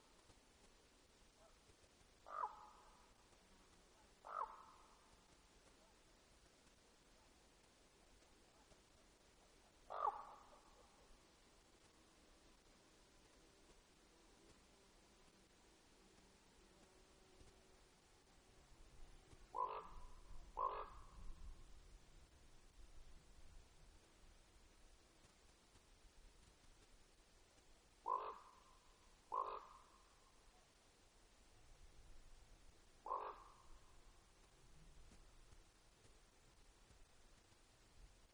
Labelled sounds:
Northern Raven (Corvus corax)
- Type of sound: call